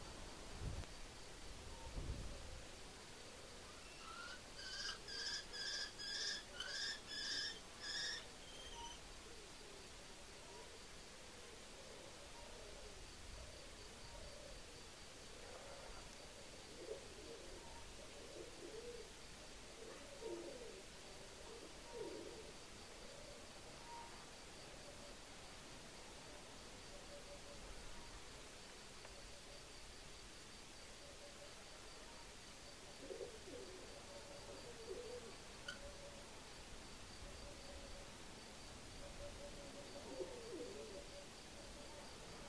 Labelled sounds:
Common Kestrel (Falco tinnunculus)
- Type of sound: call